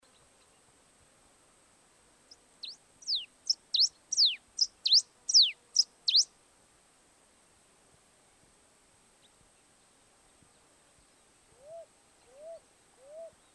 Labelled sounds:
Black-and-rufous Warbling Finch (Poospiza nigrorufa)
- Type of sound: song
- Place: Arroyo Pajaro Blanco (desembocadura), Alejandra, San Javier, Santa Fe, Argentina
- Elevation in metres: 70
- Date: 2010-02-21 13:00